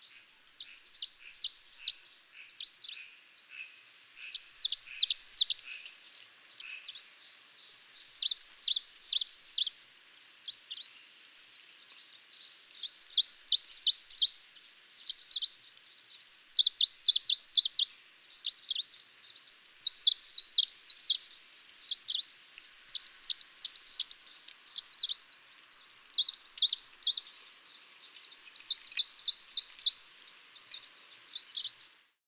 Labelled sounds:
Blyth's Leaf Warbler (Phylloscopus reguloides)